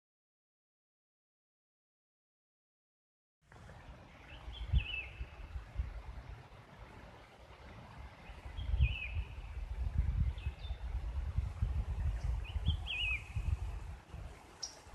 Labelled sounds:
White-whiskered Laughingthrush (Trochalopteron morrisonianum)
- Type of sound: call, song
- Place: Taiwan, Miaoli County
- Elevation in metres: 2100
- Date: 2019-07-06 16:00
- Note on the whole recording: 錄音檔無後製,鳥在天然林道上方的人造柳杉上方鳴叫。約叫了三分鍾後飛走。